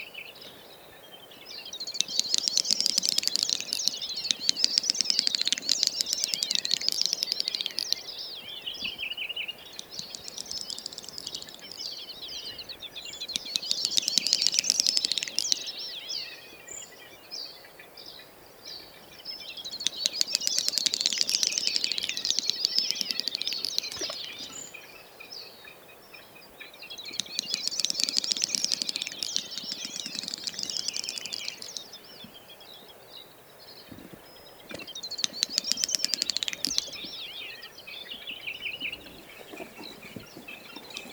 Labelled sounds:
Great Snipe (Gallinago media)
- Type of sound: lekking display male